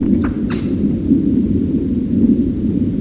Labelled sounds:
Northern Saw-whet Owl (Aegolius acadicus)
- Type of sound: alarm call
- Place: Big Santa Anita Canyon, San Gabriel Mountains, Los Angeles County, California, United States
- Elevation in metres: 600
- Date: 2017-01-03 18:46